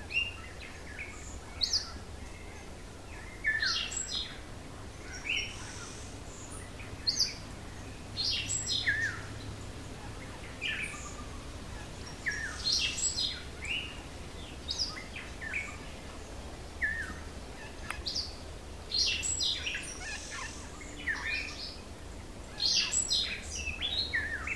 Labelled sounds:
Orange-billed Nightingale-Thrush (Catharus aurantiirostris)
- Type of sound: song